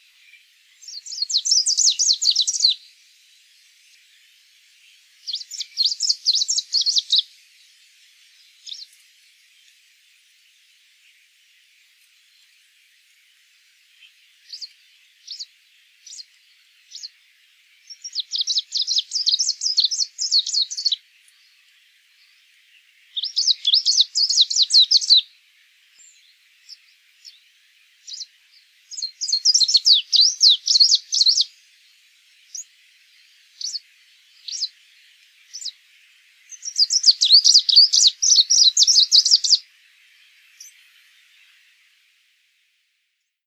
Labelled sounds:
Greenish Warbler (Phylloscopus trochiloides)